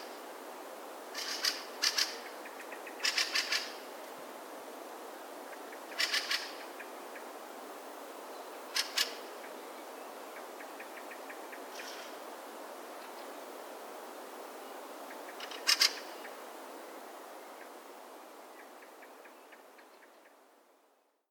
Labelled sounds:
Fieldfare (Turdus pilaris)
- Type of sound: call